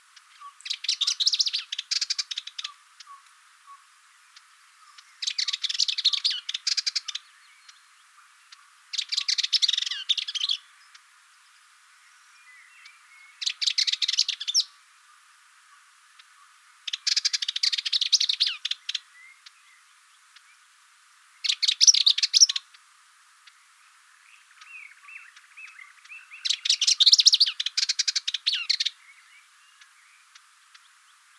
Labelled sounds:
Rüppell's Warbler (Curruca ruppeli)
- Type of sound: song